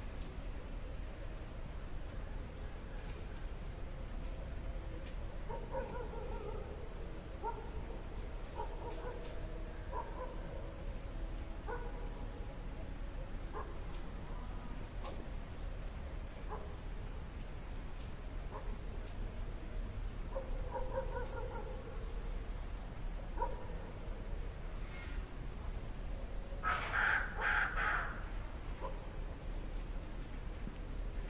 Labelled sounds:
Koklass Pheasant (Pucrasia macrolopha)
- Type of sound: call